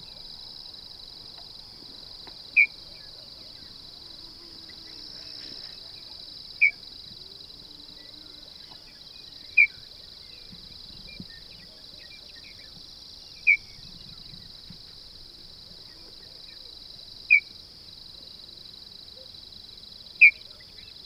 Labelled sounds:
Western Meadowlark (Sturnella neglecta)